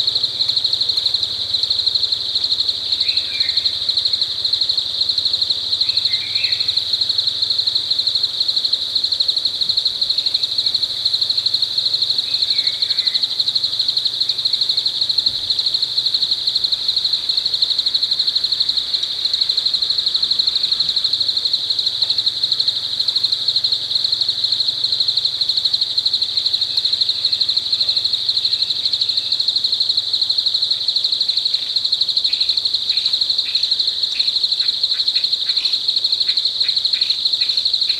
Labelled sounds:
Tanzanian Illadopsis (Illadopsis distans)